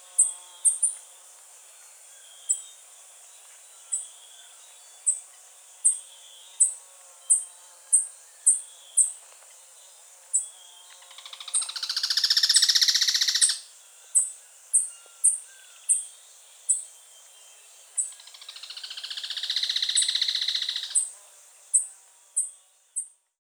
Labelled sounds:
Flammulated Treehunter (Thripadectes flammulatus)
- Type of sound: song